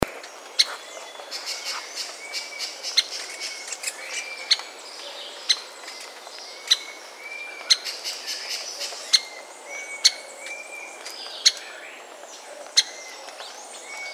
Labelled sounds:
Blood-colored Woodpecker (Veniliornis sanguineus)
- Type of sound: call, song
- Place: Paramaribo Botanical Garden, Suriname
- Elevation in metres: 3
- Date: 2011-03-06 08:11